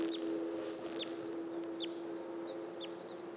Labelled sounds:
Red Crossbill (Loxia curvirostra)
- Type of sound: call
- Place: Ordino, Ordino, Andorra
- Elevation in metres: 2000
- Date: 2019-11-01 10:00